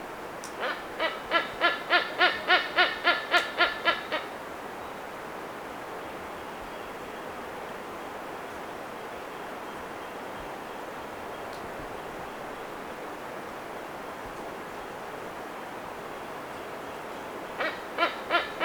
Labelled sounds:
Silvery-cheeked Hornbill (Bycanistes brevis)
- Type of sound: call